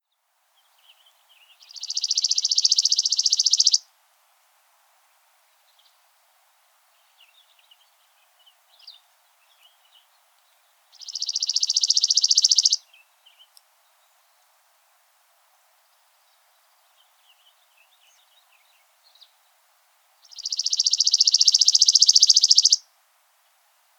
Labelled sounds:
Chipping Sparrow (Spizella passerina)
- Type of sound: song
- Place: Goshen, Bingham County, Idaho, United States
- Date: 2011-05-14 13:23